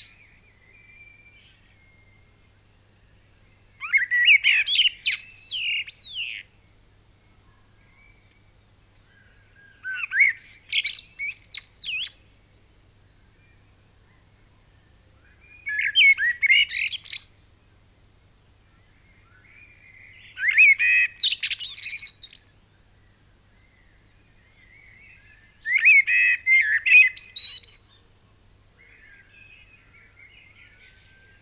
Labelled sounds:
Common Blackbird (Turdus merula)